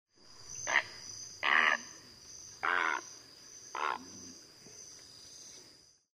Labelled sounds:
Cocoi Heron (Ardea cocoi)
- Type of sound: Call
- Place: Caño La Rompida, Vichada, Colombia
- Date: 2021-11-21 16:00